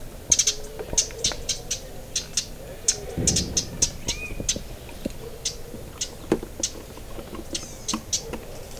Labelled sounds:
House Wren (Troglodytes aedon)
- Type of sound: alarm call, call
- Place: Tres de Mayo, Emiliano Zapata, Morelos, Mexico
- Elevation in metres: 1500
- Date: 2020-11-07 07:00